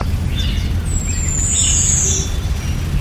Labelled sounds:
Hume's Leaf Warbler (Phylloscopus humei)
- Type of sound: song
- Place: Hong Kong, China
- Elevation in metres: 200
- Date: 2021-03-20 15:30